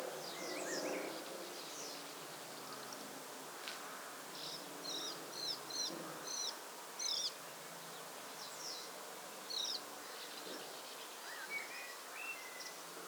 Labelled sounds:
Sand Martin (Riparia riparia)
- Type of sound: call, flight call
- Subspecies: riparia
- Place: Knott End-on-Sea, Fylde, Lancashire, England, United Kingdom
- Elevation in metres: 0
- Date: 2020-04-08 07:37